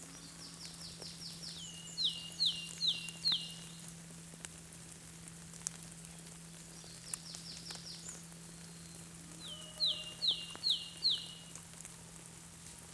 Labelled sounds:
Willow Tit (Poecile montanus)